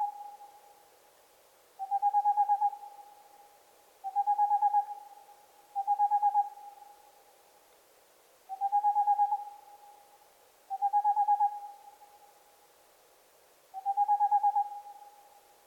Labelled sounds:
Boreal Owl (Aegolius funereus)
- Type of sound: song